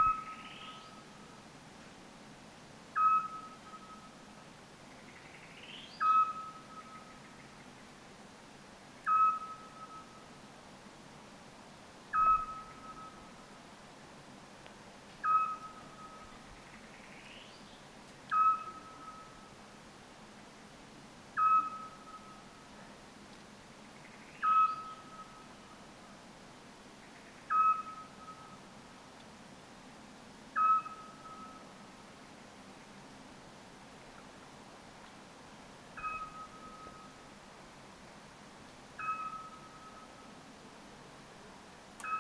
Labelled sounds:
Eurasian Scops Owl (Otus scops)
- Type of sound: song